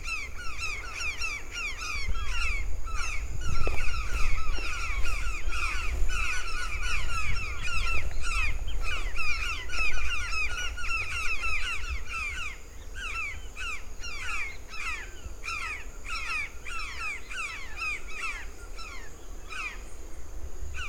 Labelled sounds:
Azure Jay (Cyanocorax caeruleus)
- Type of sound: song